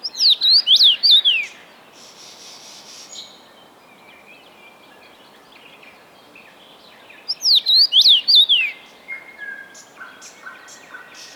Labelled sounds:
Common Rosefinch (Carpodacus erythrinus)
- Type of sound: song